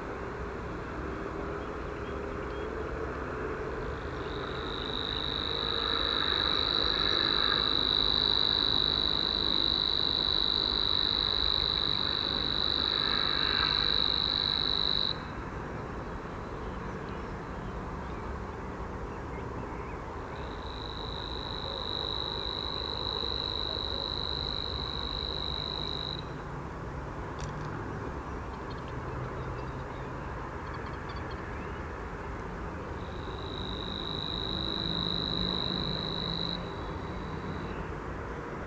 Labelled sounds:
Savi's Warbler (Locustella luscinioides)
- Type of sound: song